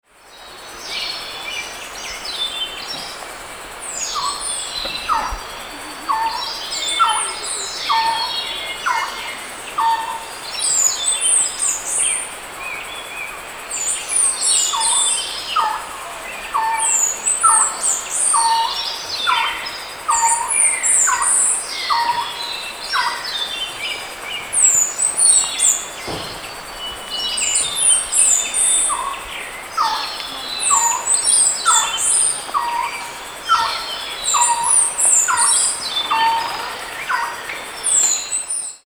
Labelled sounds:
Resplendent Quetzal (Pharomachrus mocinno)
- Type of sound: song
- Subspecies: mocinno
- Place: Cusuco National Park, Honduras
- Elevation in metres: 1575
- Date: 2012-07-12 06:00
- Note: Male song, with another bird distantly. Slate-coloured Solitaire 0:05 Black-headed Nightingale Thrush 0:06, Chestnut-capped Brushfinch 0:10 Black Thrush 0:12 Spotted Woodcreeper 0:20